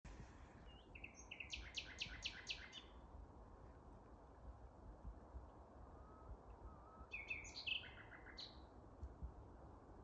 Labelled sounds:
Common Nightingale (Luscinia megarhynchos)
- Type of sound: song
- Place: Uppsala, Uppsala, Uppsala län, Sweden
- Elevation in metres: 30
- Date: 2022-05-16 22:50